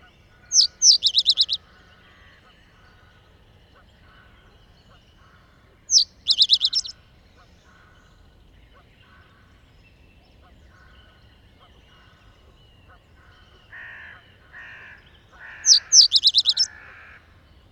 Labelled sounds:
Common Reed Bunting (Emberiza schoeniclus)
- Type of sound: song